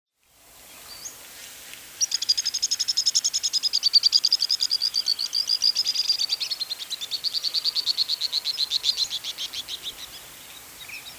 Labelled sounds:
White-throated Swift (Aeronautes saxatalis)
- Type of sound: flight call
- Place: Mission Trails Regional Park (from visitor center to Old Mission Dam area), San Diego, California, United States
- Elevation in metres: 80
- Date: 2019-06-22 09:09
- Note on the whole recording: two high in flight